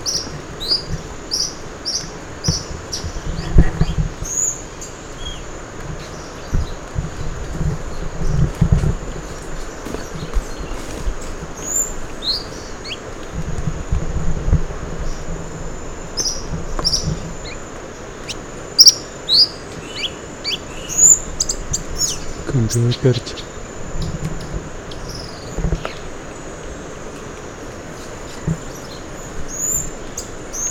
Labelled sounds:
Scaly-breasted Hummingbird (Phaeochroa cuvierii)
- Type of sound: song